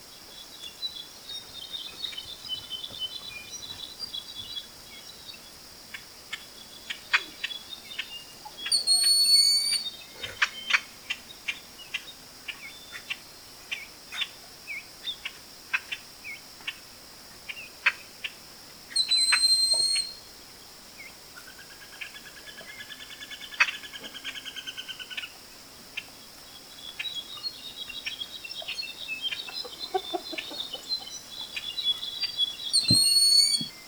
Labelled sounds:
Broad-winged Hawk (Buteo platypterus)
- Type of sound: call